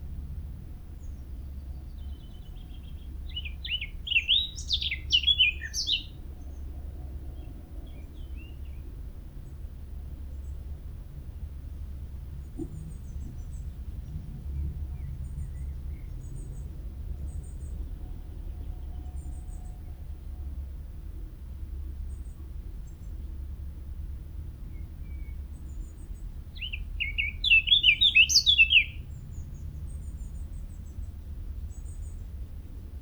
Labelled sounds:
Eurasian Blackcap (Sylvia atricapilla)
- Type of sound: song